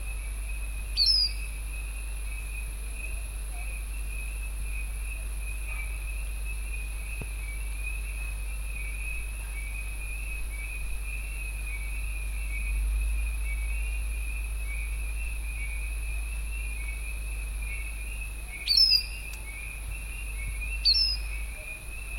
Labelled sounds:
Ruaha Chat (Myrmecocichla collaris)
- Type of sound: call, song
- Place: Nyungwe NP, Rwanda
- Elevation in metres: 2100
- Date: 2014-09-04 15:00